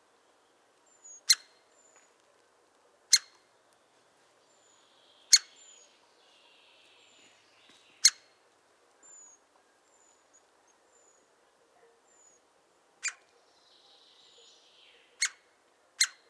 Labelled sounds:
Eurasian Three-toed Woodpecker (Picoides tridactylus)
- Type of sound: call